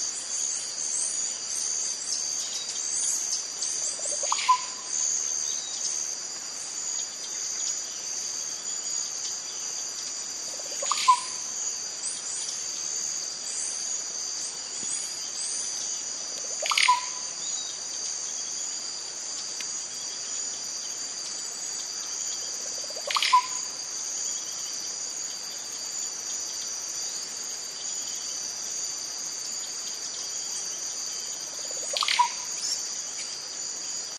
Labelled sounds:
Russet-backed Oropendola (Psarocolius angustifrons)
- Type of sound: song